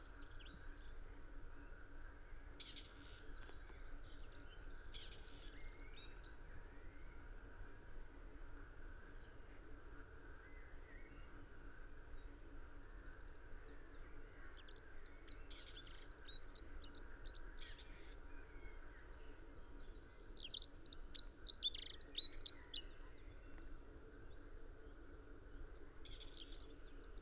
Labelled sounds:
Grey Partridge (Perdix perdix)
- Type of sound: call
- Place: Ryedale District, (near Helperthorpe), North Yorkshire, England, United Kingdom
- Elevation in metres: 80
- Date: 2019-03-19 05:34
- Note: Grey partridge territorial call ... not filtered ... parabolic ... background noise